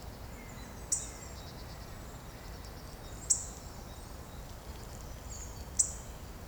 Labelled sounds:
Hawfinch (Coccothraustes coccothraustes)
- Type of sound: call
- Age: adult
- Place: Dresden, Sachsen, Germany
- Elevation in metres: 120
- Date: 2022-01-22 08:08